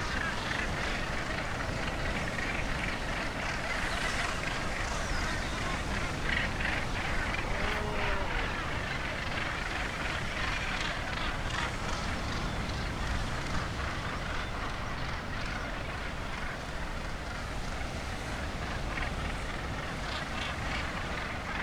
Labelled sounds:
Northern Gannet (Morus bassanus)